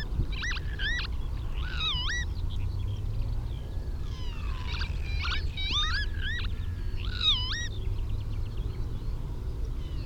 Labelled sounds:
Northern Lapwing (Vanellus vanellus)
- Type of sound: song